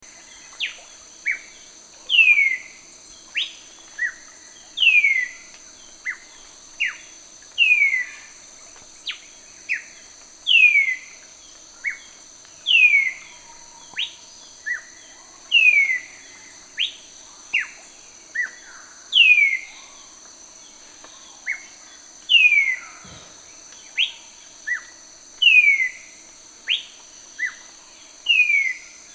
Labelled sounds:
Horsfield's Babbler (Malacocincla sepiaria)
- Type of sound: song
- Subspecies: tardinata
- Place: Johor, Panti Forest Reserve, Bunker Trail, cKm5, Malaysia
- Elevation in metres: 50
- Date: 2012-12-08 08:37